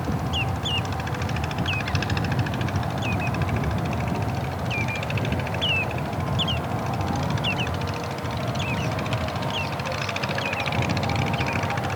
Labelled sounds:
Common Redshank (Tringa totanus)
- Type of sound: call, flight call
- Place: Cabanas de Tavira (near Cabanas), Tavira, Faro, Portugal
- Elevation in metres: 0
- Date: 2019-08-26 11:46